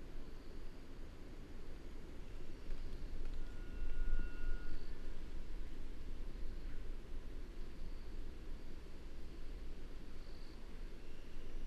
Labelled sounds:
White Bellbird (Procnias albus)
- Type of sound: song